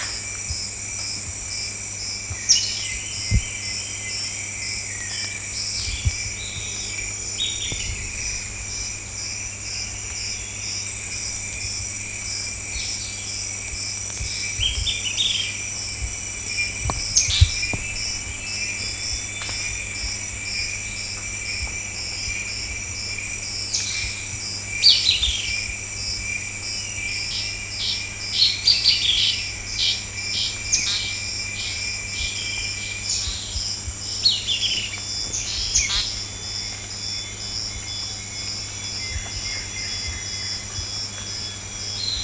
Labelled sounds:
Round-tailed Manakin (Ceratopipra chloromeros)
- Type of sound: call
- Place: Pantiacolla Lodge, Madre de Dios, Peru
- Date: 2001-10-09
- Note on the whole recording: series of songs and calls given at lek. Habitat: Evergreen lowland forest, Terra firme forest. Ref: PC12B574